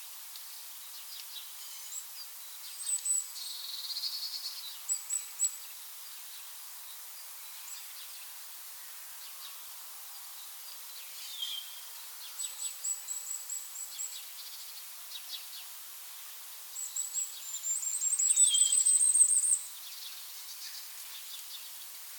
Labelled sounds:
Common Firecrest (Regulus ignicapilla)